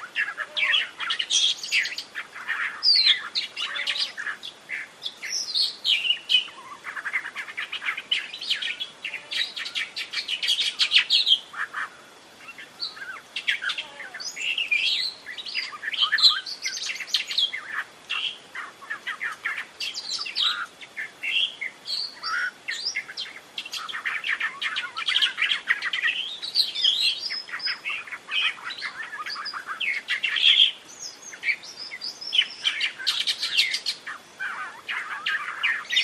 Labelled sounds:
Long-tailed Mockingbird (Mimus longicaudatus)